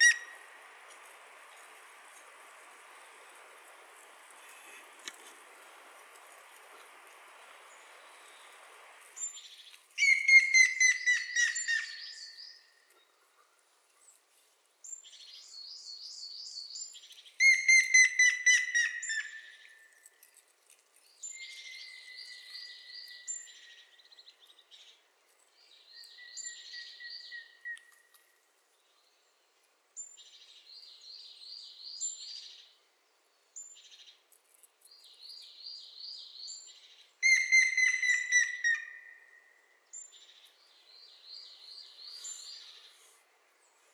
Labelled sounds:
Grey-headed Woodpecker (Picus canus)
- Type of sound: song